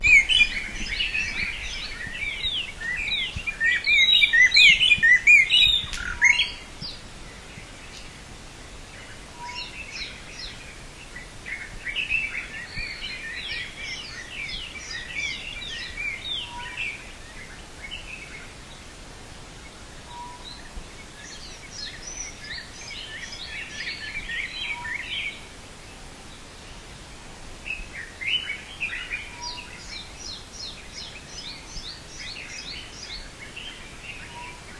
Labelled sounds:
White-browed Robin-Chat (Cossypha heuglini)
- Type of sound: song
- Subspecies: heuglini
- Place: Katima Mulilo, Caprivi, Namibia
- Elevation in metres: 950
- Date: 2011-10-11 05:50